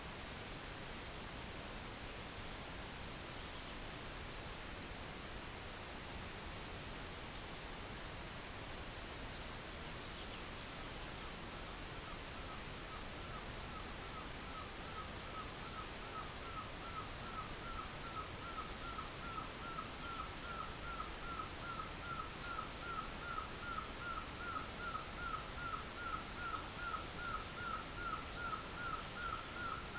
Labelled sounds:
Great Barbet (Psilopogon virens)
- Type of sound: call, song
- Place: Wangdue Phodrang, Bhutan
- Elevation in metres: 1300
- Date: 2017-03-29 21:00